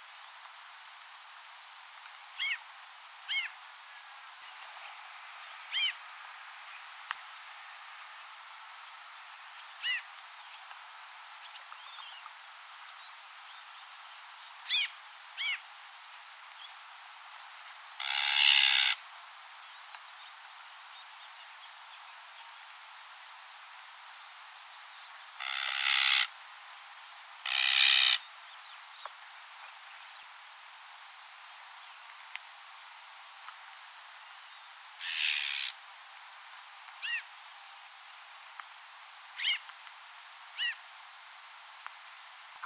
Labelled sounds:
Iberian Magpie (Cyanopica cooki)
- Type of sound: call